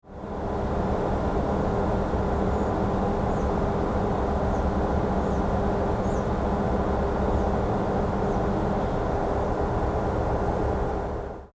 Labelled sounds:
Hawfinch (Coccothraustes coccothraustes)
- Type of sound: flight call
- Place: Loo, Jõelähtme Parish, Harju maakond, Estonia
- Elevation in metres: 40
- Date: 2019-10-14 04:06